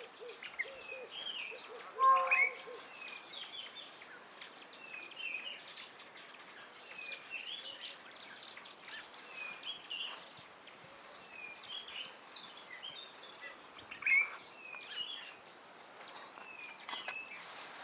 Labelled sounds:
Cape Robin-Chat (Cossypha caffra)
- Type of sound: song